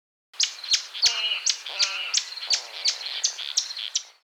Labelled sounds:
Water Rail (Rallus aquaticus)
- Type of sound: call
- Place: Egelsee S near Hofstetten, Landsberg/L., Oberbayern, Bayern, Germany
- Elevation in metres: 650
- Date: 2016-06-05 06:43
- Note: while recording a Marsh Warbler I took this call